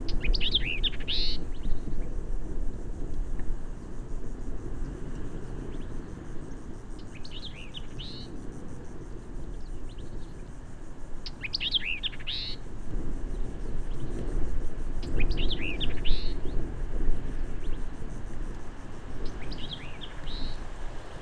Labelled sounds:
White-eyed Vireo (Vireo griseus)
- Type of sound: song
- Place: General Bravo, Nuevo León, Mexico
- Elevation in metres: 260
- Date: 2017-07-21 18:30
- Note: Wildtronics mono amplified Tascam DR05 windy, mainly around the end of the recording